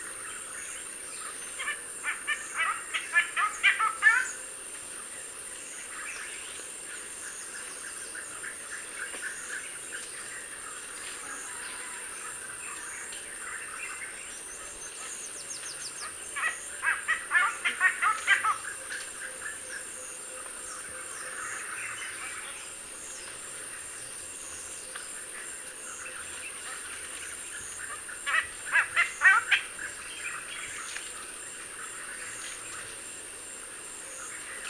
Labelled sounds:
Swamp Palm Bulbul (Thescelocichla leucopleura)